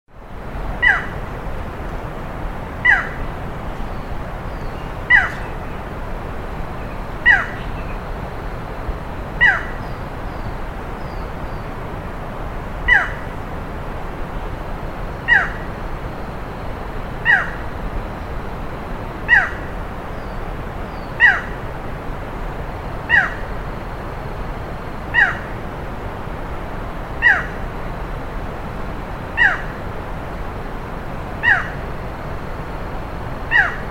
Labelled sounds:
Barred Forest Falcon (Micrastur ruficollis)
- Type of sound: song
- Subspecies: zonothorax
- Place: San Pedro, Manu Road, Cusco, Peru
- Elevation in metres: 1300
- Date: 2009-08-11 07:20